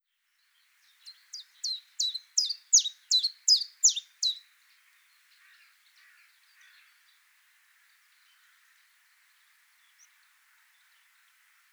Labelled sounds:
Common Chiffchaff (Phylloscopus collybita)
- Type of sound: song
- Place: León (near Cembranos), León, Castilla y León, Spain
- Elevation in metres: 800
- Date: 2024-02-17 9:15
- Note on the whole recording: Bird singing while feeding on willow trees